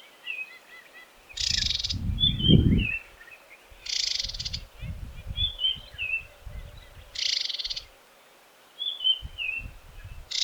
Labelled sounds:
White-browed Scrub Robin (Cercotrichas leucophrys)
- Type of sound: call